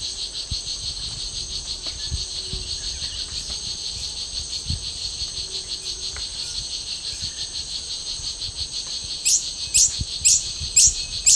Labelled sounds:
Long-billed Hermit (Phaethornis longirostris)
- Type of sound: song